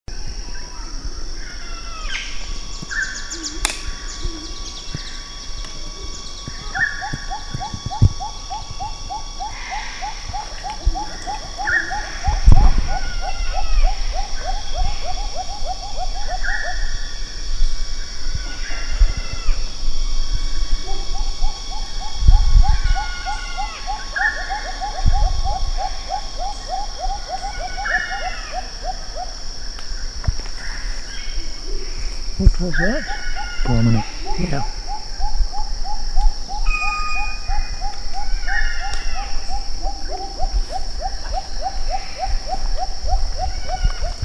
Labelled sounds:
Amboyna Cuckoo-Dove (Macropygia amboinensis)
- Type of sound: song
- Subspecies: amboinensis
- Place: Seram, Indonesia